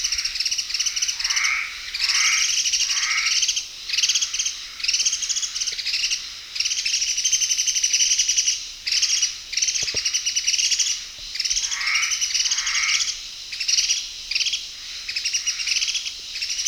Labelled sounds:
Streaked Wren-Babbler (Gypsophila brevicaudata)
- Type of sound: alarm call